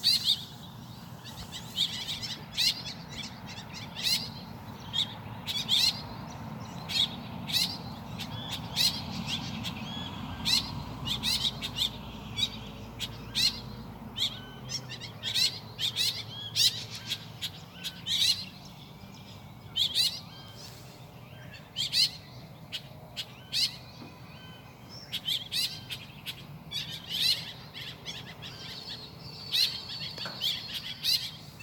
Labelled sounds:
White-breasted Woodswallow (Artamus leucorynchus)